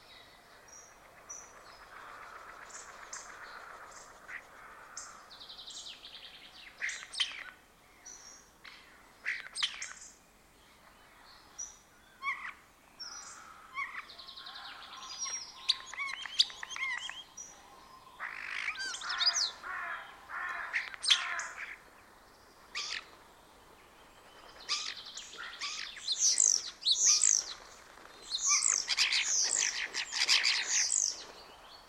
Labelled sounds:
Common Starling (Sturnus vulgaris)
- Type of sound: song